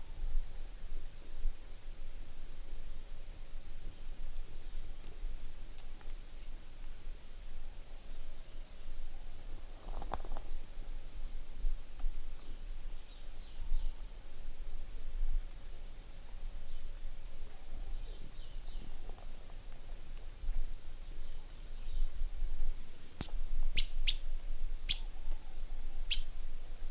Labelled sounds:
Black-crested Warbler (Myiothlypis nigrocristata)